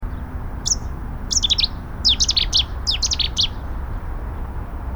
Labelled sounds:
Cetti's Warbler (Cettia cetti)
- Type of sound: song
- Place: Giugliano in Campania, Città Metropolitana di Napoli, Campania, Italy
- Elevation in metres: 0
- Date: 2018-10-09 07:20